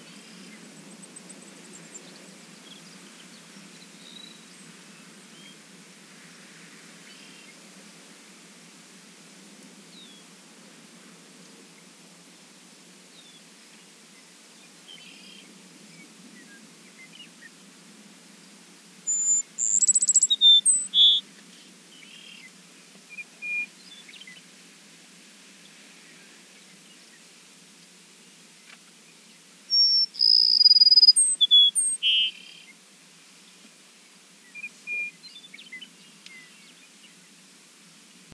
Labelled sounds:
Cassin's Sparrow (Peucaea cassinii)
- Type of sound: song